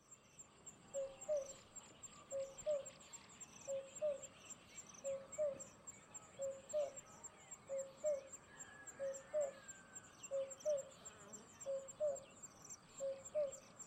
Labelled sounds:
African Cuckoo (Cuculus gularis)
- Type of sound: song
- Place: Lac Rose, Rufisque, Senegal
- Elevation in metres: 2
- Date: 2015-08-10 07:20
- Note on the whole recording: Probably same individual as the one recorded the day before in same location (XC267717)